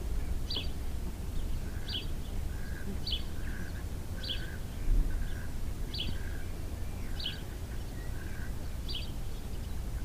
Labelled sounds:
House Sparrow (Passer domesticus)
- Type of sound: call
- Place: 's-Gravenzande, Westland, Zuid-Holland, Netherlands
- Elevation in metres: 0
- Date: 2021-06-13 08:55